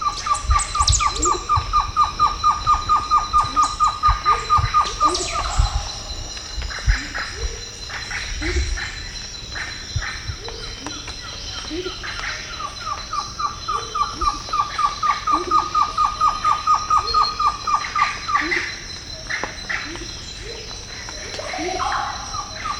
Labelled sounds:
Green-backed Trogon (Trogon viridis)
- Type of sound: song